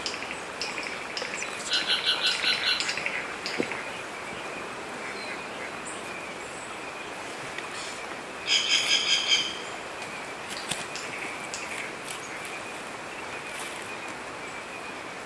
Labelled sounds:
Inca Jay (Cyanocorax yncas)
- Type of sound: song
- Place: La Mucuy, Sierra Nevada NP, Merida, Venezuela
- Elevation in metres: 1700
- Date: 2009-01-10 09:00